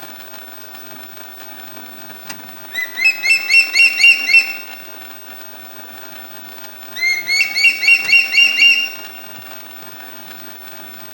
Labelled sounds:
Changeable Hawk-Eagle (Nisaetus cirrhatus)
- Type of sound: call
- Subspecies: limnaeetus
- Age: juvenile
- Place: Rajaji National Park (near Pathari Forest Range), Pauri Garhwal, Uttarakhand, India
- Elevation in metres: 360
- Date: 2013-12-31 11:11
- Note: Recording cropped from the relevant portion of the video. Juvenile bird Seen perched on leafless tree top. The weather was cold and overcast